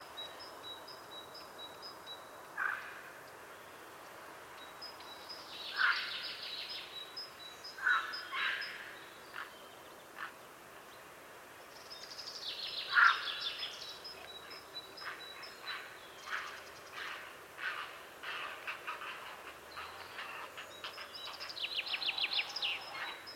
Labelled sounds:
Grey Heron (Ardea cinerea)
- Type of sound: call
- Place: Vourey (isere), France
- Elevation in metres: 185
- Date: 2003-05-03